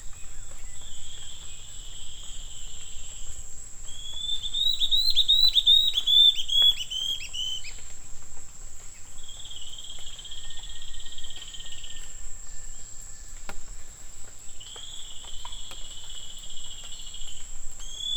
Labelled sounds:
Spotted Antbird (Hylophylax naevioides)
- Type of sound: song